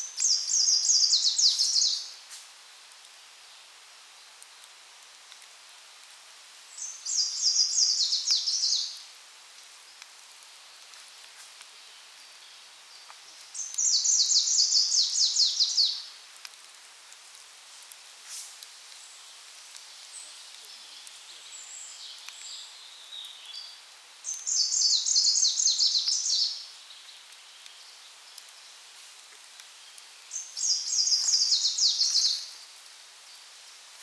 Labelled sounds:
Greenish Warbler (Phylloscopus trochiloides)
- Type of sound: song